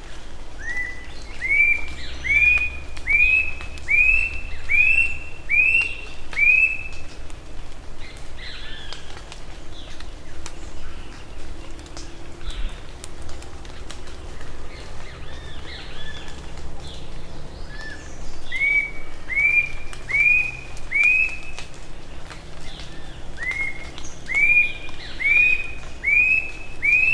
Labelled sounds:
Grey-hooded Attila (Attila rufus)
- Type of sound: song